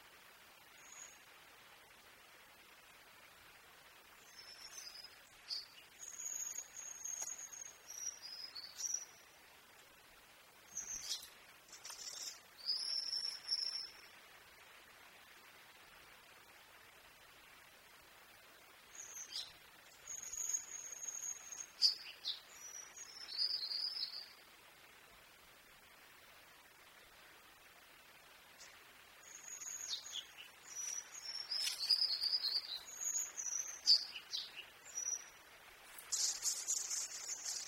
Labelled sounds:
Rufous-browed Flycatcher (Anthipes solitaris)